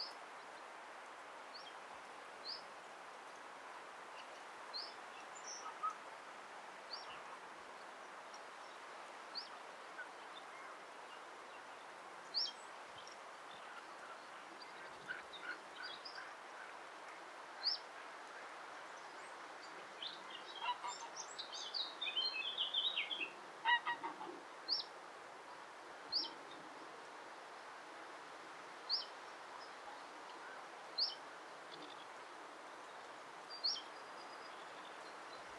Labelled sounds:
Common Chiffchaff (Phylloscopus collybita)